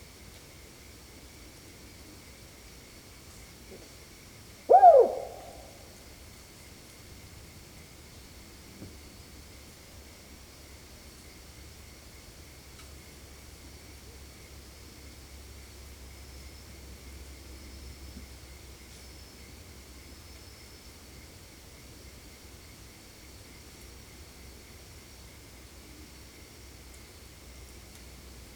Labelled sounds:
Black-banded Owl (Strix huhula)